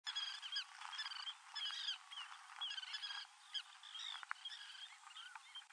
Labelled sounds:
Small Pratincole (Glareola lactea)
- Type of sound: call
- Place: Tambon Nong Ya Plong, Amphoe Nong Ya Plong, Chang Wat Phetchaburi, Thailand
- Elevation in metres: 120
- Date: 2018-04-14 17:30